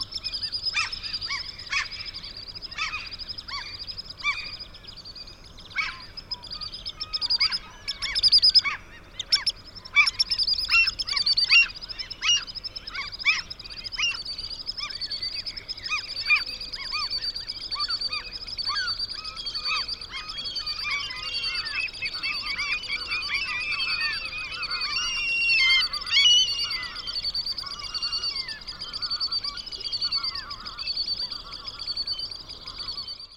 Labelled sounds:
Common Sandpiper (Actitis hypoleucos)